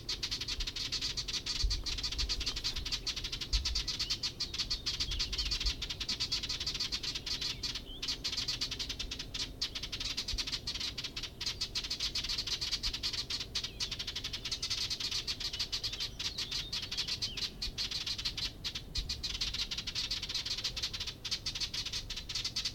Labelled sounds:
Melodious Warbler (Hippolais polyglotta)
- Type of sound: call